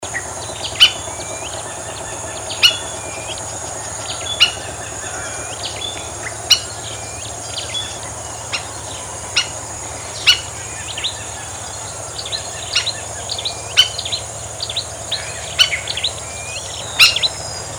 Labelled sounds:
Laced Woodpecker (Picus vittatus)
- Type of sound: call
- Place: Peninsular Malaysia (near Kuala Selangor), Selangor, Malaysia
- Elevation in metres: 10
- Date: 1984-04-23 08:30